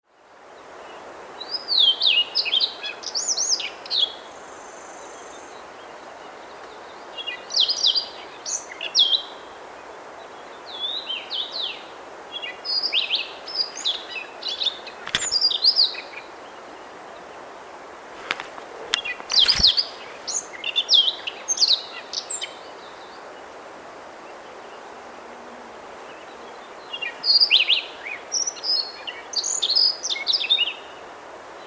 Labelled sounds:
Siberian Rubythroat (Calliope calliope)
- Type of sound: song
- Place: Esso, Bystrinsky District, Kamchatka Krai, Russian Federation
- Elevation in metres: 480
- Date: 2019-06-21 06:30